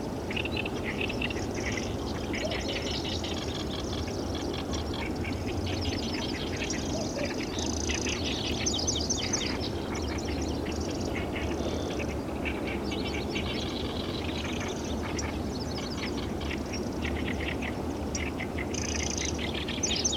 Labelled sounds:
Pallas's Grasshopper Warbler (Helopsaltes certhiola)
- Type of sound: song